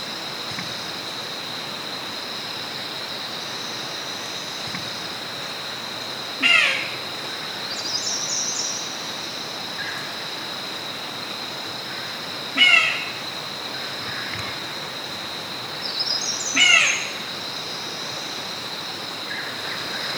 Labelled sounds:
Violet Crow (Corvus violaceus)
- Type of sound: call